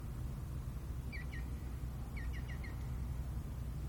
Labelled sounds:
European Green Woodpecker (Picus viridis)
- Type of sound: call, song
- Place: Region Hannover (near Uetze), Niedersachsen, Germany
- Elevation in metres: 50
- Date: 2021-08-24 06:22